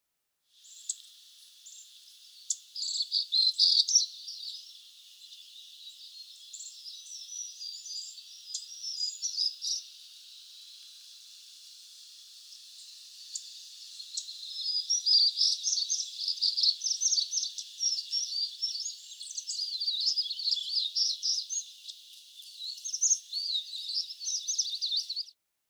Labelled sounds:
Townsend's Warbler (Setophaga townsendi)
- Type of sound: call, song
- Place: Greenwood Cemetery, San Diego, California, United States
- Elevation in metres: 50
- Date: 2013-04-11 09:42